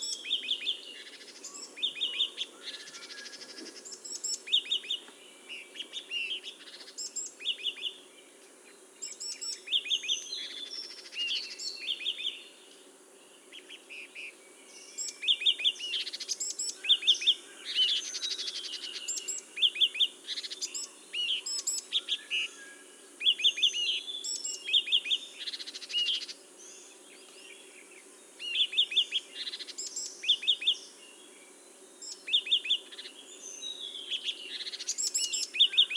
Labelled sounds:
Yellow-cheeked Tit (Machlolophus spilonotus)